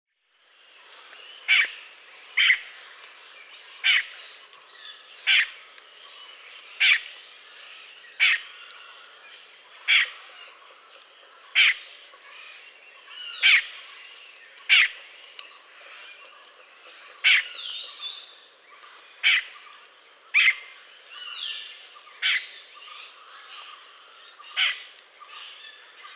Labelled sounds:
Jungle Babbler (Argya striata)